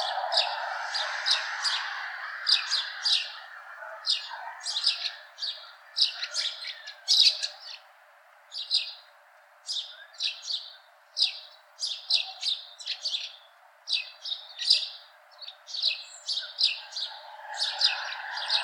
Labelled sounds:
Eurasian Tree Sparrow (Passer montanus)
- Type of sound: song